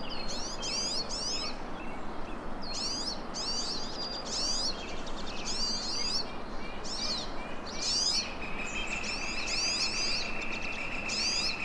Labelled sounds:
Northern Flicker (Colaptes auratus)
- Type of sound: song